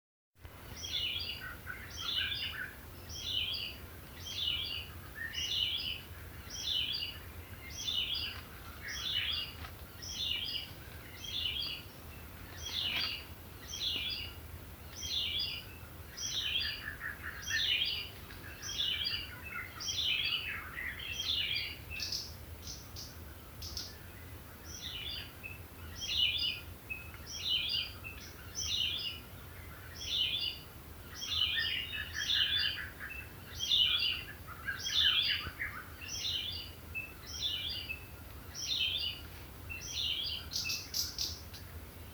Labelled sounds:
White-tailed Ant Thrush (Neocossyphus poensis)
- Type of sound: call, song
- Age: adult
- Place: Minziro, Missenyi, Kagera Region, Tanzania
- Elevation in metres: 1200
- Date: 2021-07-30 10:30